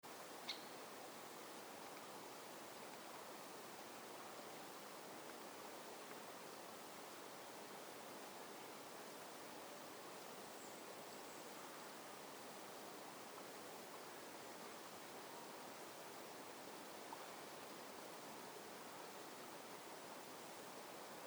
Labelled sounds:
Great Spotted Woodpecker (Dendrocopos major)
- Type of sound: alarm call
- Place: Bobingen / Schwettinger -in Bayern, Germany
- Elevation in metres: 516
- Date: 2018-11-10